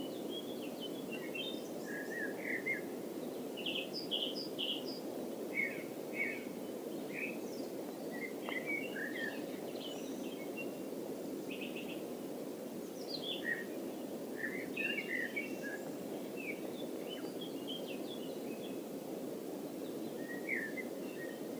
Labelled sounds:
Common Blackbird (Turdus merula)
- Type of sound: song